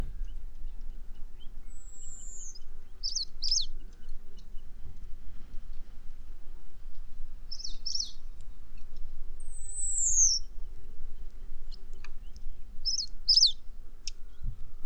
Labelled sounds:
Hume's Leaf Warbler (Phylloscopus humei)
- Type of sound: song
- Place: Lamaiin Hiid, Saikhan-Ovoo, Dundgovi, Mongolia
- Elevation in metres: 1300
- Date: 2023-05-27 9:09